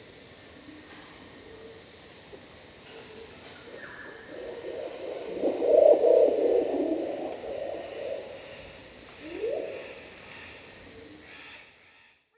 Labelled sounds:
Green Imperial Pigeon (Ducula aenea)
- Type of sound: call